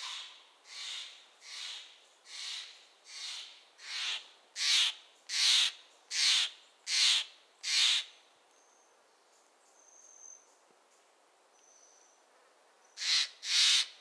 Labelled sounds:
Steller's Jay (Cyanocitta stelleri)
- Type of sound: call